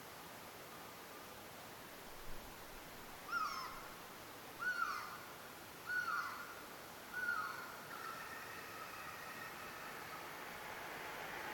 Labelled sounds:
Great Spotted Cuckoo (Clamator glandarius)
- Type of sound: nocturnal flight call
- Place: Valencia city, Comunidad Valenciana, Spain
- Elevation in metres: 10
- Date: 2020-04-07 02:36